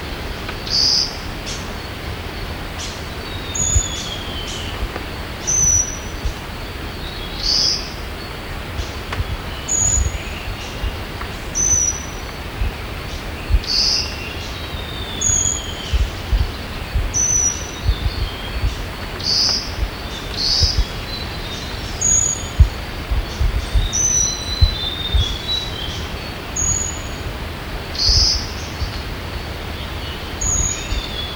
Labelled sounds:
Pygmy Cupwing (Pnoepyga pusilla)
- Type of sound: song